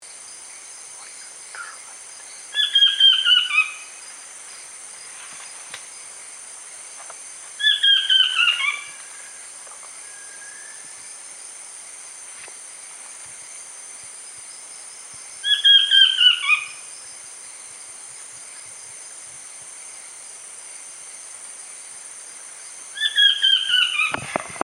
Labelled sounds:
Buff-throated Foliage-gleaner (Automolus ochrolaemus)
- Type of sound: song
- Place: Cristalino Jungle Lodge-Limao, Alta Floresta, Mato Grosso, Brazil
- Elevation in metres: 240
- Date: 2018-10-18 17:00
- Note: About 30ft away in igapo forest